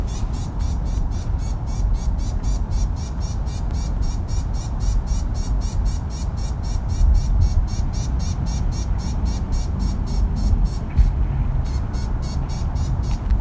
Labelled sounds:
Bell's Vireo (Vireo bellii)
- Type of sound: alarm call
- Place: Rio de Los Angeles State Park (near Los Angeles), Los Angeles County, California, United States
- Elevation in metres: 110
- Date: 2023-01-26 13:00